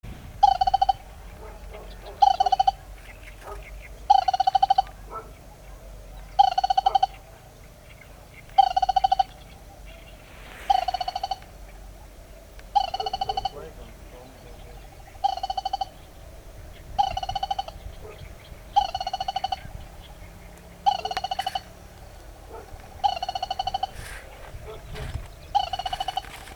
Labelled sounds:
Band-bellied Crake (Zapornia paykullii)
- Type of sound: song
- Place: Khasan, Khasanskiy rayon, Primorskiy kray, Russian Federation
- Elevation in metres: 10
- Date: 2016-06-25 22:00